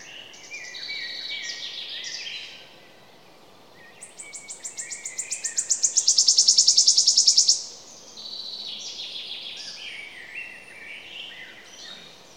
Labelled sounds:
Wood Warbler (Phylloscopus sibilatrix)
- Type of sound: song